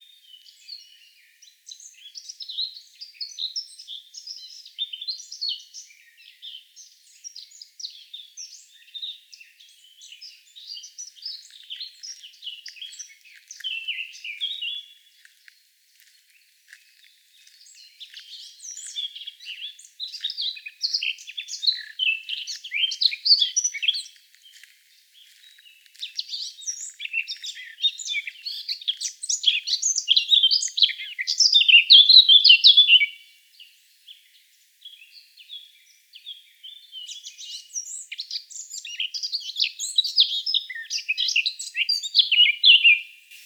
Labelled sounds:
Eurasian Blackcap (Sylvia atricapilla)
- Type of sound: song, subsong, song+subsong
- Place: Augsburg, Siebentischwald, near Alte Schiessheide, Germany
- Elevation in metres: 500
- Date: 2013-07-26 08:00